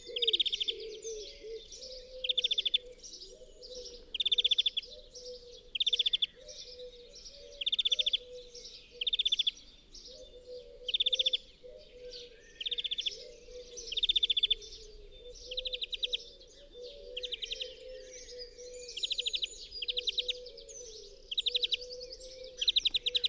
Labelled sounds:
European Greenfinch (Chloris chloris)